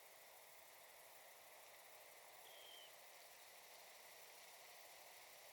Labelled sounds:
Dunlin (Calidris alpina)
- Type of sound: nocturnal flight call
- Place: Saint-Pavace, Sarthe, Pays de la Loire, France
- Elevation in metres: 50
- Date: 2020-09-18 23:00